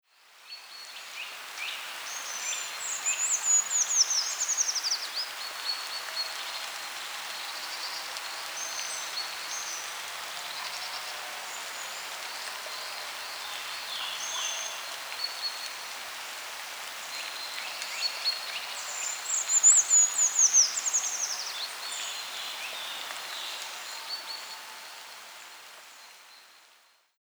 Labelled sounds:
Eurasian Treecreeper (Certhia familiaris)
- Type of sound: song
- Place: Naturpark Stromberg-Heuchelberg, Baden-Württemberg, Germany
- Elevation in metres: 440
- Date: 2015-02-21